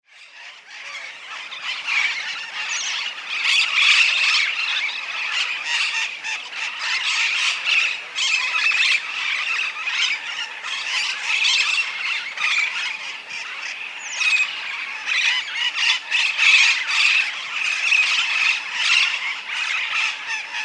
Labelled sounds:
Slender-billed Parakeet (Enicognathus leptorhynchus)
- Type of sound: song
- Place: Lago Puyehue, X Region, Chile
- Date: 1999-11-10